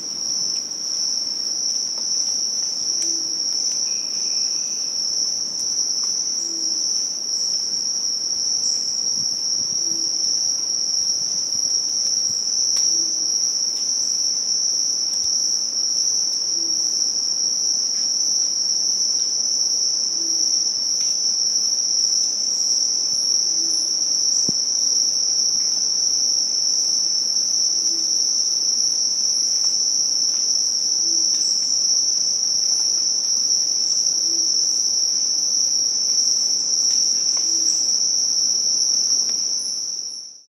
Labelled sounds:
White-throated Quail-Dove (Zentrygon frenata)
- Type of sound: song